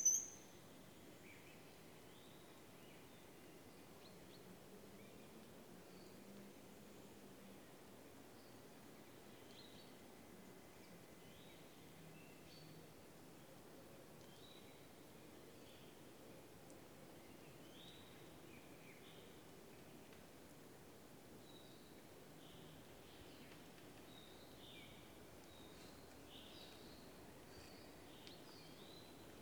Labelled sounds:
Hazel Grouse (Tetrastes bonasia)
- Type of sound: song